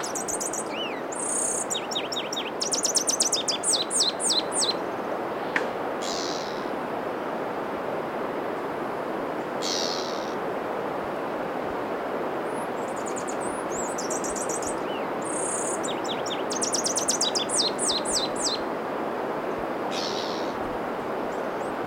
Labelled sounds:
Tricolored Brushfinch (Atlapetes tricolor)
- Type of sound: song